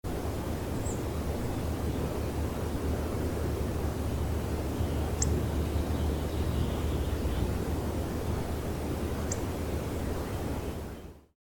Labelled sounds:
Hawfinch (Coccothraustes coccothraustes)
- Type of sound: flight call
- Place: Helsinki, Santahamina, Finland
- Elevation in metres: 10
- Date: 2022-05-07 08:25